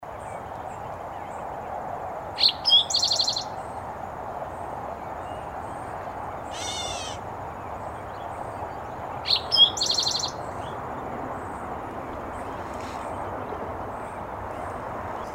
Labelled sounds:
Eastern Towhee (Pipilo erythrophthalmus)
- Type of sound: song
- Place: Jamaica Bay Wildlife Refuge, New York City, United States
- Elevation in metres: 0
- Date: 2014-08-03 10:30